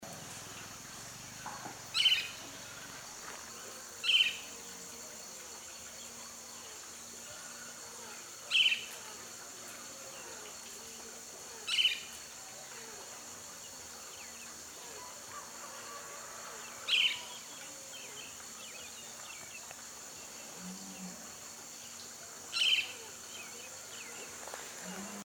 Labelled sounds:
Boat-billed Flycatcher (Megarynchus pitangua)
- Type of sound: call
- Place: Finca San Jorge, Morelia/Caquetá, Colombia
- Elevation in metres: 240
- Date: 2021-02-23 09:30